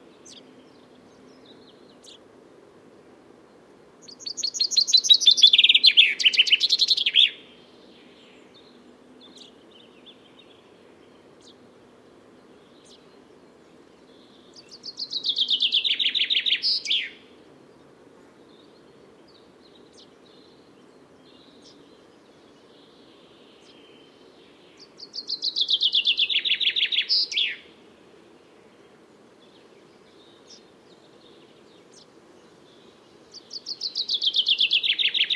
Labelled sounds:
Common Chaffinch (Fringilla coelebs)
- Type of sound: song